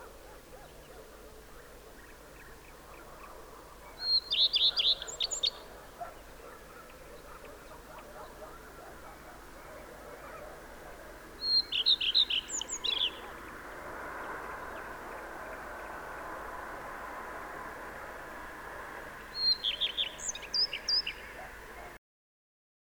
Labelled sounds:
Common Redstart (Phoenicurus phoenicurus)
- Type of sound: song